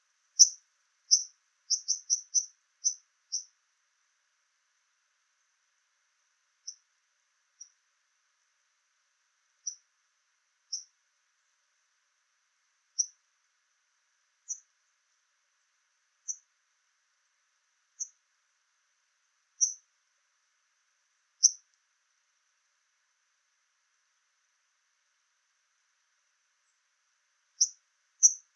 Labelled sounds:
White-throated Dipper (Cinclus cinclus)